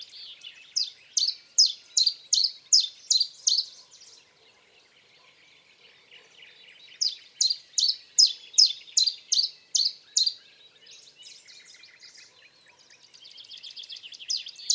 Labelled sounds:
Common Chiffchaff (Phylloscopus collybita)
- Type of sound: song